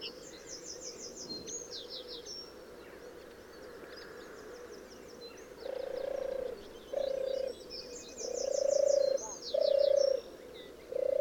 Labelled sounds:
European Turtle Dove (Streptopelia turtur)
- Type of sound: song